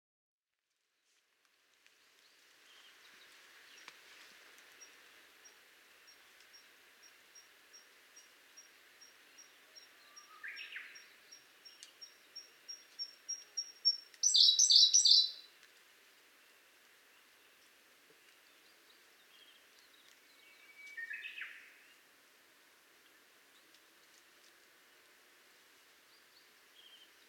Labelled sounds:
Siberian Blue Robin (Larvivora cyane)
- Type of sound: song
- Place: Karuizawa forest, Nagano Prefecture, Japan
- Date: 2015-05-17 16:30